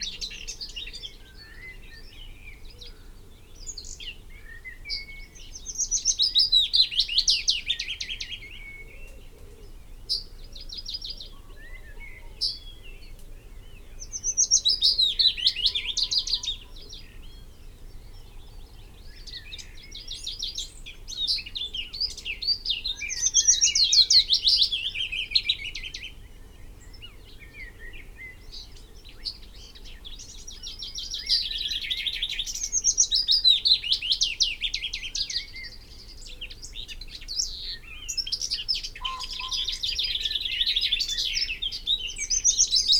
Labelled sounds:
Willow Warbler (Phylloscopus trochilus)
- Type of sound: song